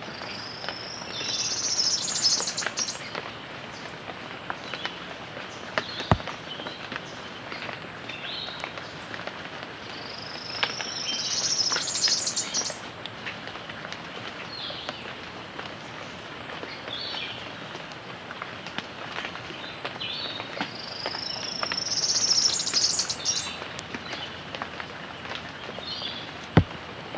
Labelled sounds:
Three-striped Warbler (Basileuterus tristriatus)
- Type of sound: song